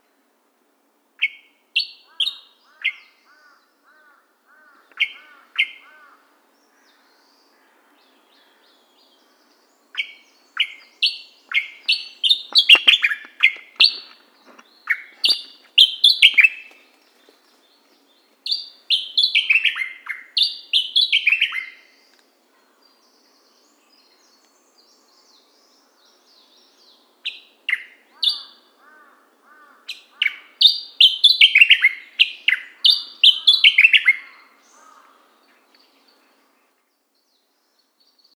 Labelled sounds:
Sakhalin Grasshopper Warbler (Helopsaltes amnicola)
- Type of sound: song